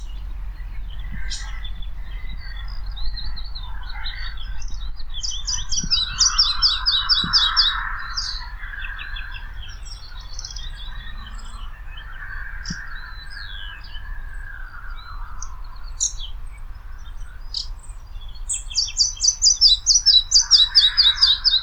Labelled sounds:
Red-breasted Flycatcher (Ficedula parva)
- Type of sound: call, song
- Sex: male
- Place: Ottenby, Mörbylånga Municipality, Kalmar län, Sweden
- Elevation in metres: 10
- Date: 2021-05-12 10:00
- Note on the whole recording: 2K male